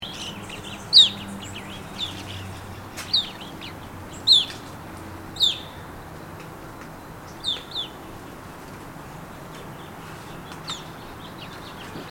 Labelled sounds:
Evening Grosbeak (Hesperiphona vespertina)
- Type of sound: call
- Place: Sycamore Ln & Antelope (SB) (near Davis), Yolo County, California, United States
- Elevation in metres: 10
- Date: 2016-02-15 10:30
- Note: Type 1